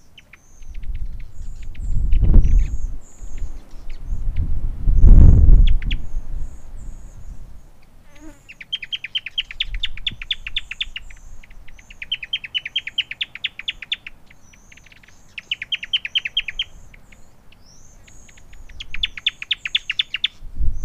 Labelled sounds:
Common Newtonia (Newtonia brunneicauda)
- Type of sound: song